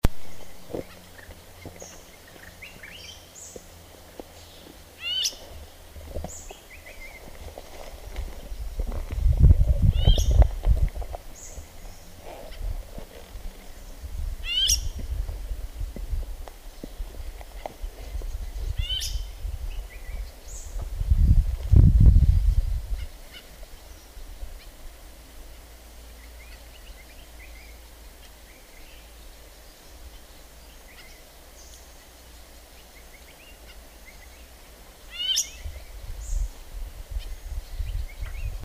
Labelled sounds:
Olive Bulbul (Iole viridescens)
- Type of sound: call
- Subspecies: lekhakuni
- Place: Khao Laem National Park, Tambon Chalae, Amphoe Thong Pha Phum, Chang Wat Kanchanaburi, Thailand
- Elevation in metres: 340
- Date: 2013-01-14 10:30